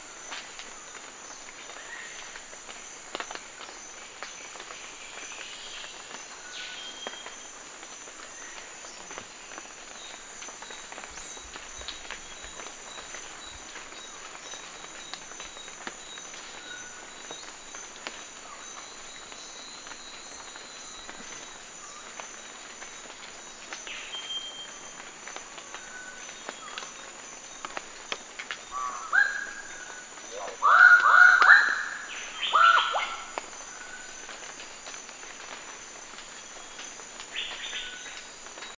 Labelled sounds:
Lesser Bird-of-paradise (Paradisaea minor)
- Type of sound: song